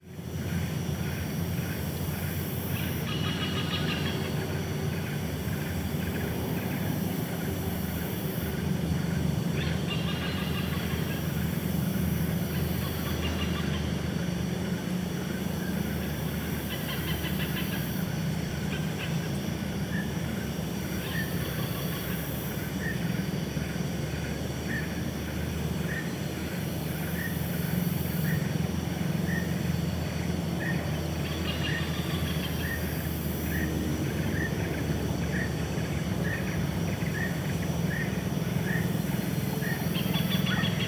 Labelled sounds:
Oriental Pied Hornbill (Anthracoceros albirostris)
- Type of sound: call
- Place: Panti, Kabupaten Pasaman, Sumatera Barat, Indonesia
- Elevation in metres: 260
- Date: 2019-01-23 12:30
- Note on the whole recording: My notes state that I was unsure what this was, but it was calling from a ways away; at the time I thought it sounded similar to a raptor or a large woodpecker (though I didn't think it was a woodpecker, it just sounded similar), now I think it is an Oriental Pied Hornbill. edit: ID confirmed by Marc Anderson